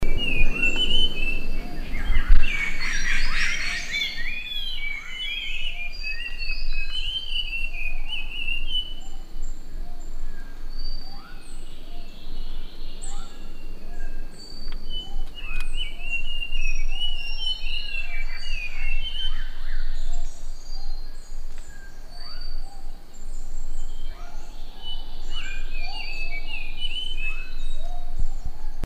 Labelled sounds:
Blue-fronted Blue Flycatcher (Cyornis hoevelli)
- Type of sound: song
- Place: Sulawesi, Lore Lindu, Danau Tambing, Indonesia
- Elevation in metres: 1700
- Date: 2011-08-09 06:30